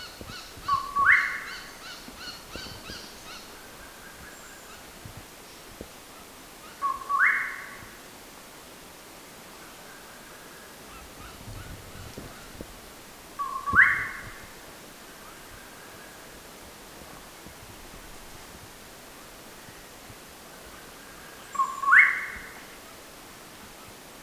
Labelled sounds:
Fülleborn's Boubou (Laniarius fuelleborni)
- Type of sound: call